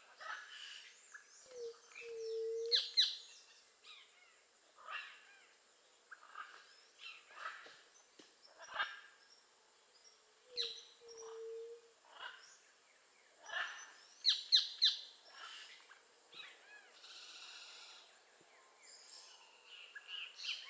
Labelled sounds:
Rufous Hornero (Furnarius rufus)